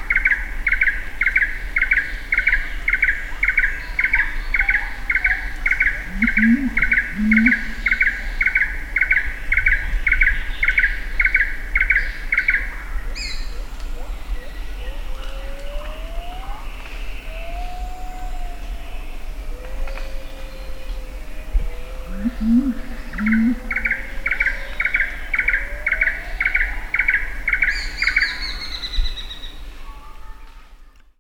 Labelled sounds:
Blue-eared Barbet (Psilopogon duvaucelii)
- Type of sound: song